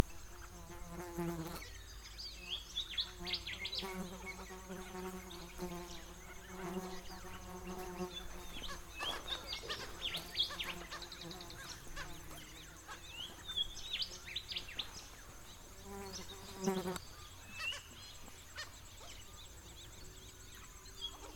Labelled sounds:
Grey-crowned Babbler (Pomatostomus temporalis)
- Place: Munkajarra Wetland, Derby, Shire of Derby-West Kimberley, Western Australia, Australia
- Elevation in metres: 10
- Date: 2022-04-24 07:30